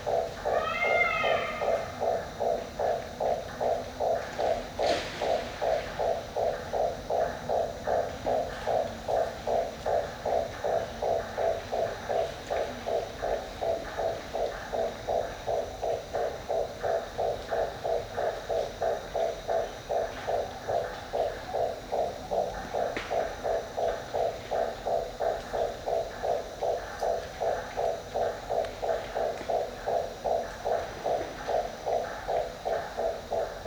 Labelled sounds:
Large-tailed Nightjar (Caprimulgus macrurus)
- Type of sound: song